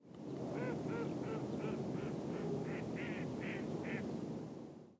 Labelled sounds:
Mallard (Anas platyrhynchos)
- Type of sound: call
- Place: Bandar Torkaman, Golestan Province, Iran
- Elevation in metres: -30
- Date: 2019-11-25 12:00
- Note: High-pass filtered (200Hz, 6dB)